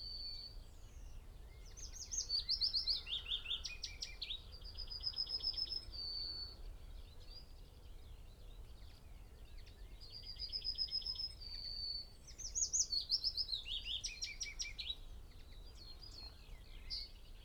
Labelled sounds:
Willow Warbler (Phylloscopus trochilus)
- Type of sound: song